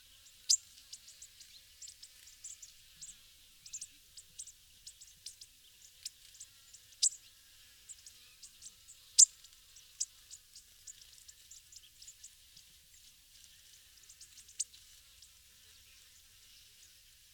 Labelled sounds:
American Bushtit (Psaltriparus minimus)
- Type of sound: call
- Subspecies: melanotis
- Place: San Augustin Etla, camino al bosque, Mexico
- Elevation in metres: 1900
- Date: 2020-03-24 07:30
- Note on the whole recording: Wildtronics mono amplified, Tascam DR05 Audacity normalized -10db y aufilter A small group with Blue Grey Gnatcatcher